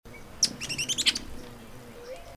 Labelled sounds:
Rivoli's Hummingbird (Eugenes fulgens)
- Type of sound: call
- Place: Portal, Arizona, United States
- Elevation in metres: 1400
- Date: 2011-05-12 13:28
- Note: call, one interaction whinny